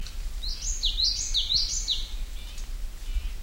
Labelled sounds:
Cinereous Tit (Parus cinereus)
- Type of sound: song
- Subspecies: cinereus
- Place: Rawa Danau, Padarincang, Serang, Banten, Indonesia
- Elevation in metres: 90
- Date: 1988-09-22 12:17